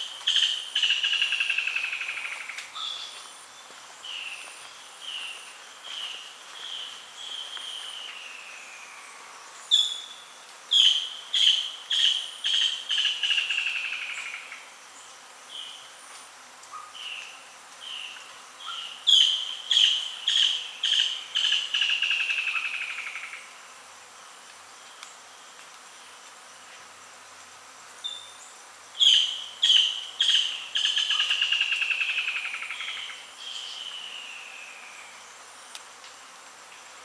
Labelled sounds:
Mangrove Kingfisher (Halcyon senegaloides)
- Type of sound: song